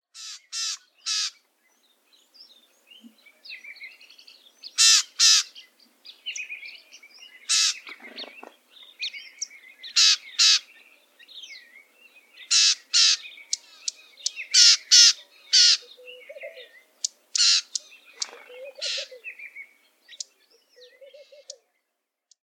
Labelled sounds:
Rattling Cisticola (Cisticola chiniana)
- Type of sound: call
- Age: adult
- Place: City of Matlosana (near Klerksdorp), Southern DC, North West, South Africa
- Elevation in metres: 1500
- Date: 2021-07-18 09:00